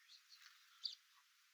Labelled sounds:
Richard's Pipit (Anthus richardi)
- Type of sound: bird in hand, call, flight call
- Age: juvenile
- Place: Labruguière, Tarn, Occitanie, France
- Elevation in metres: 220
- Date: 2020-02-20 14:30
- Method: field recording, in the hand
- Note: Call to flight after a ringing operation